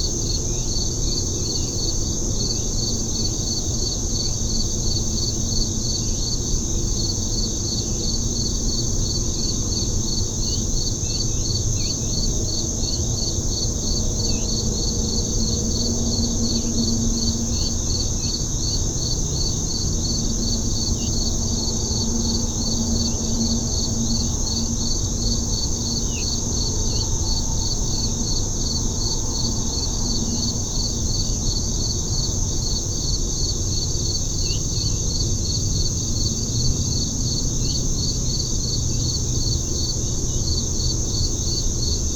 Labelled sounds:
Veery (Catharus fuscescens)
- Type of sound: nocturnal flight call